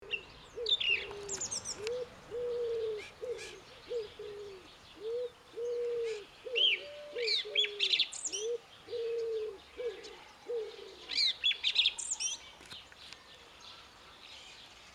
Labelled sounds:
Song Thrush (Turdus philomelos)
- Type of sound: song
- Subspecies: philomelos
- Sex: male
- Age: adult
- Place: Toky, Pidvolochys'kyi district, Ternopil's'ka oblast, Ukraine
- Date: 2021-03-31 19:16